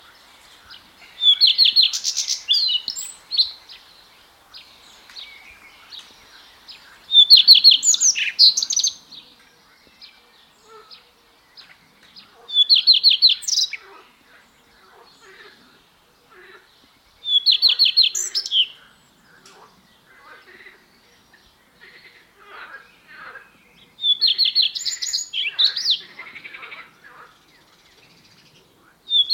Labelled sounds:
Common Redstart (Phoenicurus phoenicurus)
- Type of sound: song
- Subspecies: phoenicurus
- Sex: male
- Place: Arrondissement de Mulhouse (near Basel), Basel-Stadt, Basel-Stadt, France
- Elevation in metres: 280
- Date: 2023-05-06 08:12